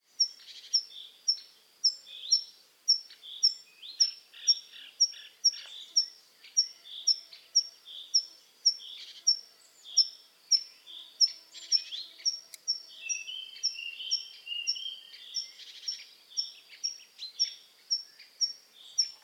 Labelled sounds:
Tree Pipit (Anthus trivialis)
- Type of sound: alarm call
- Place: Sobibór Forest, Włodawa, włodawski, lubelskie, Poland
- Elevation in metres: 170
- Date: 2022-05-31 19:00
- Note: mixed forest with marshes